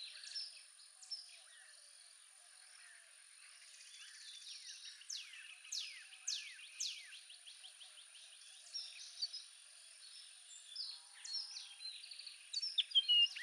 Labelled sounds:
Orchard Oriole (Icterus spurius)
- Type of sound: song